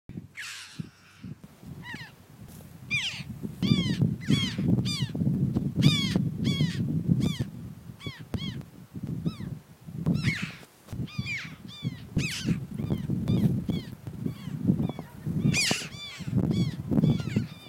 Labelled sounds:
Red-billed Chough (Pyrrhocorax pyrrhocorax)
- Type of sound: call
- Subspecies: pyrrhocorax
- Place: Ramsey Island, Pembrokeshire, Wales, United Kingdom
- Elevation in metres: 50
- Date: 2013-08-07 11:00
- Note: Family party